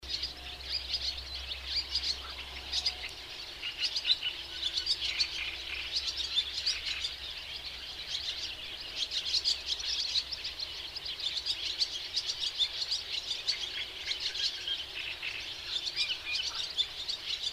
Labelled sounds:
Barn Swallow (Hirundo rustica)
- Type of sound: song
- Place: Bronisławka, near Stary Modlin, Poland
- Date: 2012-07-01 2:51